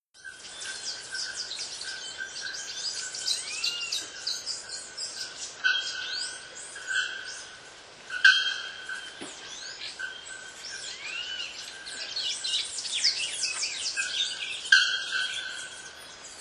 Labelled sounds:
Bare-throated Bellbird (Procnias nudicollis)
- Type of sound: song
- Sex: male
- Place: Itamambuca, Ubatuba, São Paulo, Brazil
- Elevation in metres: 10
- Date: 2016-10-30 09:14
- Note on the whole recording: Eram muitas Arapongas vocalizando insistentemente neste dia ! Estava na beira do rio Itamambuca , ao lado dum mangue interiorano , onde havia uma árvore frutífera e nela havia muitas aves se alimentando , criando um belo efeito sonoro . Era um agradável dia ensolarado de primavera , com temperaturas amenas . Estava muito empolgado com esta gravação , que ia continuar por mais alguns minutos , mas tive que interromper devido um grupo de turistas que se aproximavam e sua fala poderia estragar a gravação